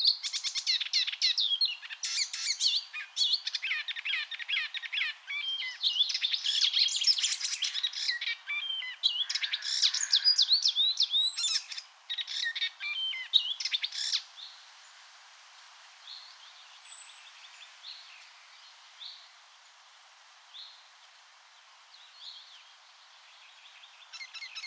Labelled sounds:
Icterine Warbler (Hippolais icterina)
- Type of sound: song